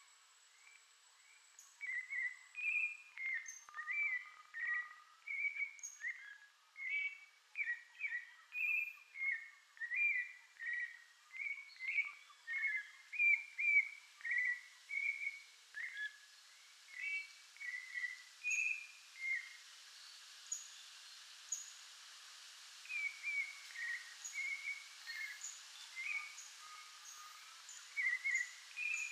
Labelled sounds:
Hauxwell's Thrush (Turdus hauxwelli)
- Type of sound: song